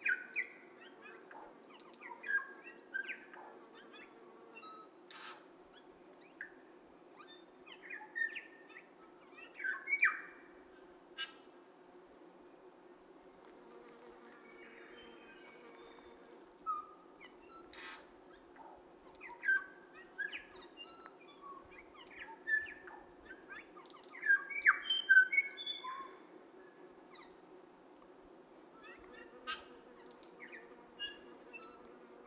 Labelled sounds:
New Zealand Bellbird (Anthornis melanura)
- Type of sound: duet